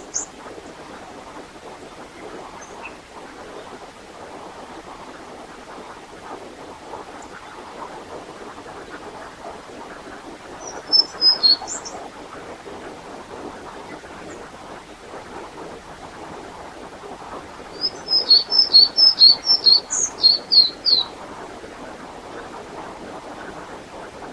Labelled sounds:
Semicollared Flycatcher (Ficedula semitorquata)